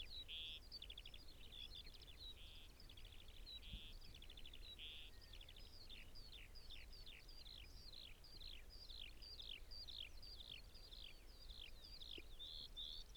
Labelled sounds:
Eurasian Skylark (Alauda arvensis)
- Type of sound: song